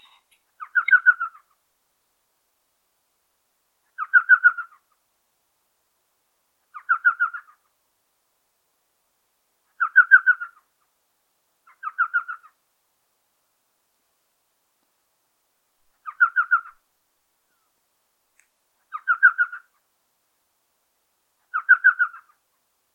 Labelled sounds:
Elf Owl (Micrathene whitneyi)
- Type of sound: song
- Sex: male
- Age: adult
- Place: Green Valley, Pima County, Arizona, United States
- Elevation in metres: 1500
- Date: 2019-04-05 20:00
- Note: Oak Forest Tascam DR-05 Audacity